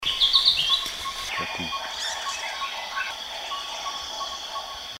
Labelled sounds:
Black-and-white Shrike-flycatcher (Bias musicus)
- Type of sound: song
- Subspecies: musicus
- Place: Mount Kupe, Max's Trail, Nyasoso, Cameroon
- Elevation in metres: 1300
- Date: 2012-03-31
- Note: A single female was seen here that flew to join the male which sang from the canopy of the tree above us where the female flew into